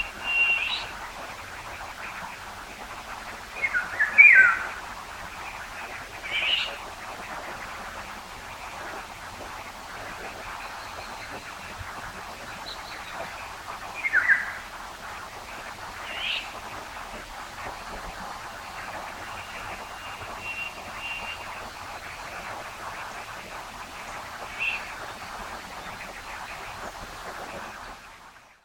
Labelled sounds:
Eurasian Golden Oriole (Oriolus oriolus)
- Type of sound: song